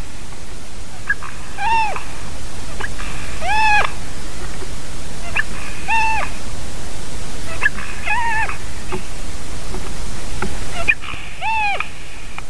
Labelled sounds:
Eurasian Jay (Garrulus glandarius)
- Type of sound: song